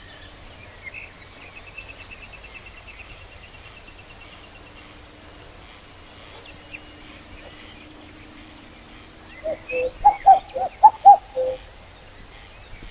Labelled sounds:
Common Cuckoo (Cuculus canorus)